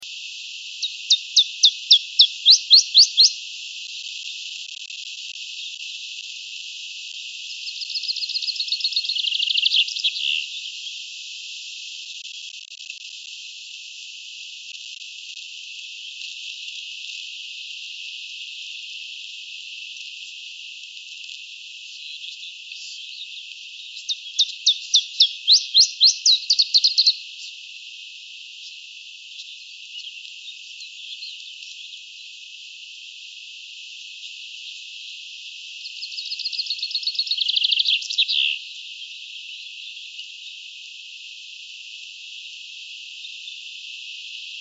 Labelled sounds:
Iberian Chiffchaff (Phylloscopus ibericus)
- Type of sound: Song
- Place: Potteric Carr NR, South Yorkshire, United Kingdom
- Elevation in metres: 5
- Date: 2010-05-27